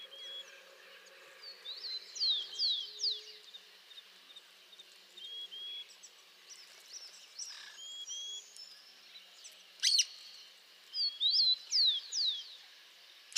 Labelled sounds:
Cliff Parakeet (Myiopsitta luchsi)
- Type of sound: call